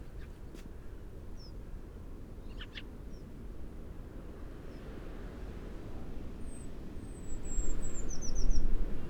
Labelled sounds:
Fieldfare (Turdus pilaris)
- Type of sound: call, flight call
- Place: Ryedale District, (near Helperthorpe), North Yorkshire, England, United Kingdom
- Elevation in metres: 80
- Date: 2021-02-23 07:20